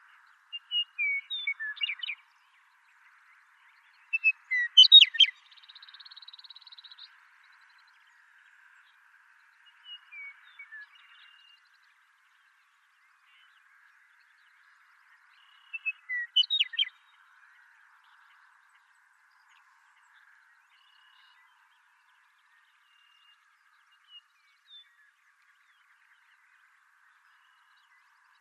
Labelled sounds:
Western Meadowlark (Sturnella neglecta)